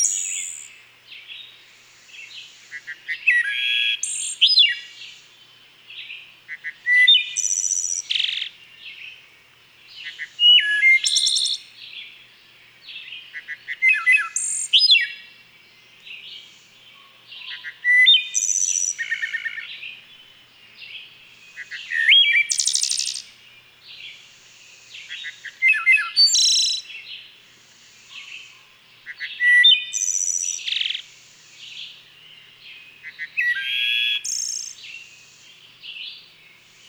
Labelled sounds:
Wood Thrush (Hylocichla mustelina)
- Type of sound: dawn song